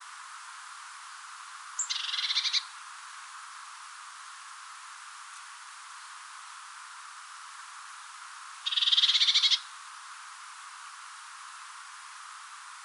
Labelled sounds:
Eurasian Blue Tit (Cyanistes caeruleus)
- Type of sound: angry alarm
- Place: Augsburg, Siebentischwald, east Siebenbrunner Quellflur, Germany
- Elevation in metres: 500
- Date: 2014-11-01 09:30
- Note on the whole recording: --in mixed forest -- same bird as XC201008